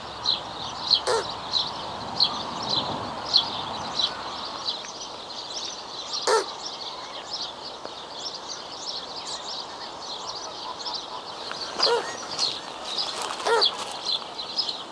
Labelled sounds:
Red-knobbed Coot (Fulica cristata)
- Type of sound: call
- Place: doñana visitable, sevilla, andalucía, Spain
- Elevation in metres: 0
- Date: 2018-05-27 06:30